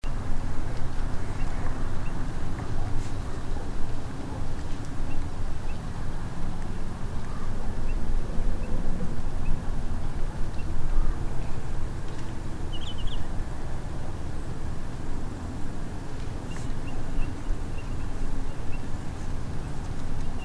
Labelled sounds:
Pine Grosbeak (Pinicola enucleator)
- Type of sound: call
- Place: Jocelyn Hill, Highlands, Vancouver Island, BC, Canada
- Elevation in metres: 350
- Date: 2013-01-19 14:52